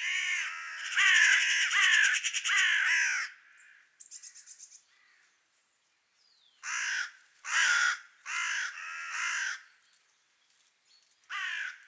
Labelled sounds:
Carrion Crow (Corvus corone)
- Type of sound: alarm call